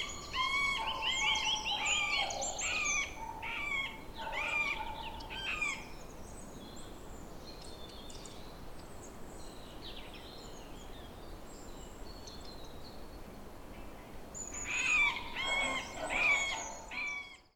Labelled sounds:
Middle Spotted Woodpecker (Dendrocoptes medius)
- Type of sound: song